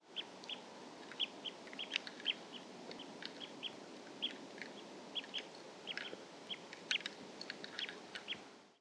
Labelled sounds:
Parrot Crossbill (Loxia pytyopsittacus)
- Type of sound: flight call
- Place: Vindeln, Vindeln Municipality, Västerbottens län, Sweden
- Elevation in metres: 170
- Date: 2022-01-26 09:00